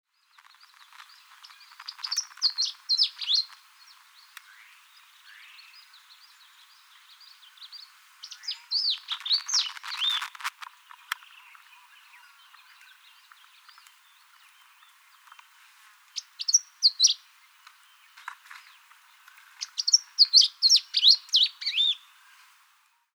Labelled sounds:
Red-faced Crombec (Sylvietta whytii)
- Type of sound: song
- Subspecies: jacksoni
- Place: Kolol Viewpoint, Tambach Escarpment, Kenya
- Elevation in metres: 1600
- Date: 2017-12-10 08:00
- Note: Some mic static. Subsp. unk. S.w. loringi should be considered here